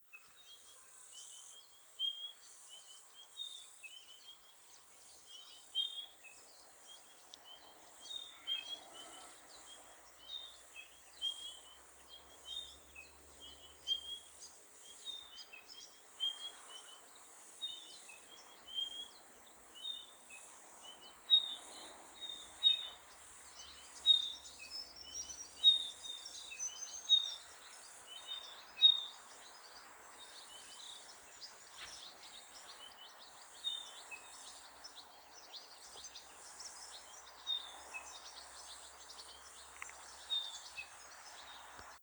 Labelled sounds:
Spotted Pardalote (Pardalotus punctatus)
- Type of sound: call
- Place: Miandetta, Devonport City Council, Tasmania, Australia
- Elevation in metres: 10
- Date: 2017-03-02 09:03